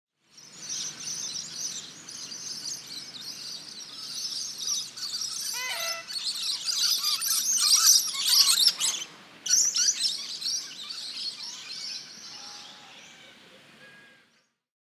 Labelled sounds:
Scaly-breasted Lorikeet (Trichoglossus chlorolepidotus)
- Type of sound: flight call
- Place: Wetherby Rd, Mareeba Shire, Queensland, Australia
- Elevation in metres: 400
- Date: 2020-01-15 10:00